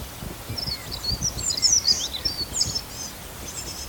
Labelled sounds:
Dunnock (Prunella modularis)
- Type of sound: song
- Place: Gothenburg, Mölndal Municipality, Västra Götalands län, Sweden
- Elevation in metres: 80
- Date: 2021-06-22 05:45